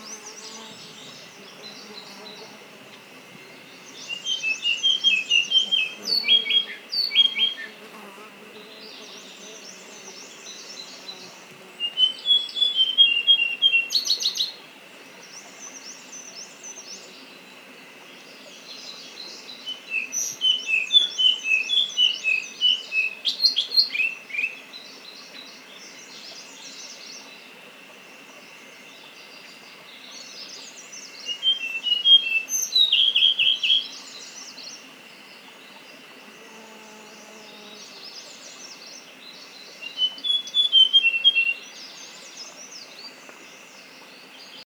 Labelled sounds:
Chinese Blue Flycatcher (Cyornis glaucicomans)
- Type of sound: song